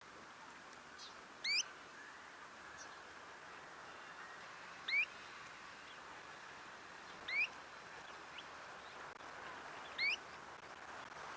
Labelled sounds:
Kentish Plover (Charadrius alexandrinus)
- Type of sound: call
- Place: Sal Rei, Boa Vista, Cape Verde
- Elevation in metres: 10
- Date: 2019-01-23 15:30